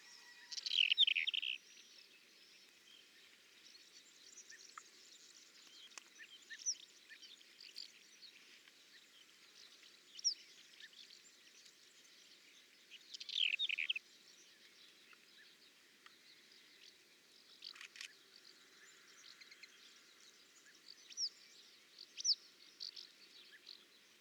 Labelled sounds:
Western Black-eared Wheatear (Oenanthe hispanica)